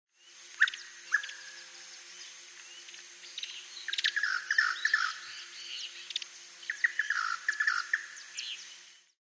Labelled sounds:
White-banded Swallow (Atticora fasciata)
- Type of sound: call
- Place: Matraca trail, Inirida, Guainia, Colombia
- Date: 2021-11-21 11:00